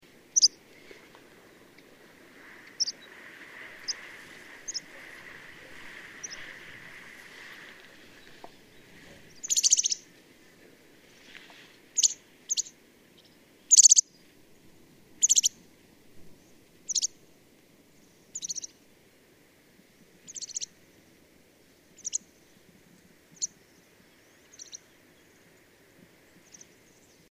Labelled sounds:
European Serin (Serinus serinus)
- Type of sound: flight call
- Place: Coll de Mònecs_Ullde molins, Spain
- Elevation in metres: 700
- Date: 2012-04-08 08:17